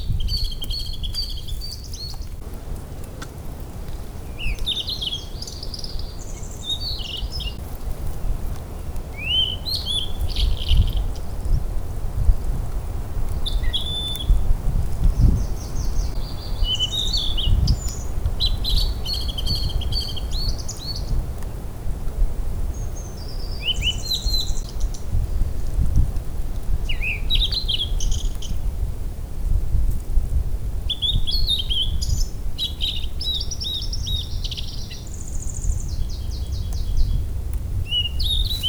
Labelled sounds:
Blue-and-white Flycatcher (Cyanoptila cyanomelana)
- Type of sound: song